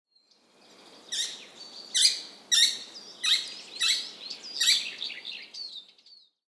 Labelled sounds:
Great Spotted Woodpecker (Dendrocopos major)
- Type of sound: call
- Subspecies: poelzami
- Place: Darkesh, Maneh Va Samalqan, North Khorasan Province, Iran
- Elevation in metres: 1600
- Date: 2022-04-30 07:50